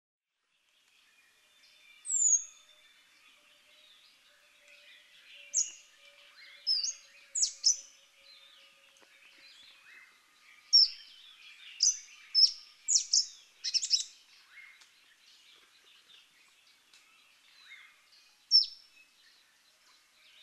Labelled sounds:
Western Miombo Sunbird (Cinnyris gertrudis)
- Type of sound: call, song
- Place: Mutinondo Wilderness area, Northern Province, Zambia
- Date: 2016-09-13 06:00